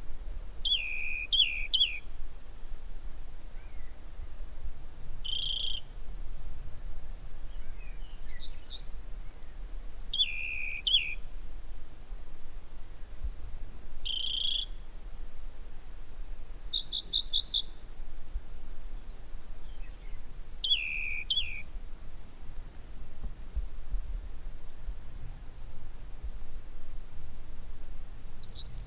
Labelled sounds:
Rock Wren (Salpinctes obsoletus)
- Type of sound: song